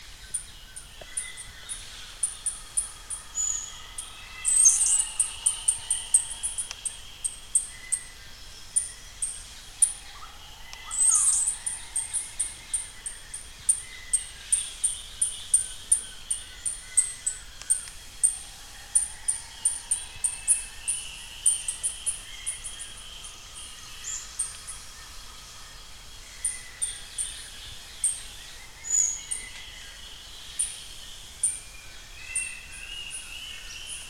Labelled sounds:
Uniform Finch (Haplospiza unicolor)
- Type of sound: call, song
- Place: Intervales National Park, Sao Paulo, Brazil
- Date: 2004-08-05 09:45
- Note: ID certainty 100%. (Archiv. tape 331 side A track 5 seq. A)